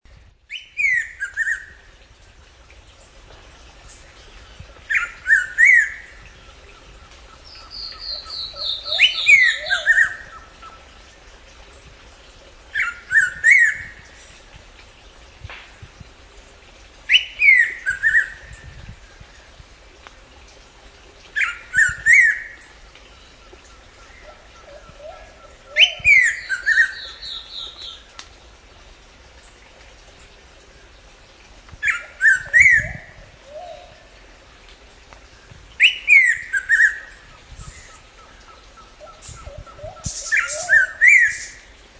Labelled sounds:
Black-throated Grosbeak (Saltator fuliginosus)
- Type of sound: song
- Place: Itatiaia National Park - Donati Hotel, Brazil
- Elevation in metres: 800
- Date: 2006-11-09 08:30